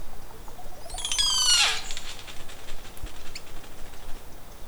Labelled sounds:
Crested Oropendola (Psarocolius decumanus)
- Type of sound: song
- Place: Engenho da Serra, Itamonte, Minas Gerais, Brazil
- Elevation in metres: 1400
- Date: 2019-07-30 17:30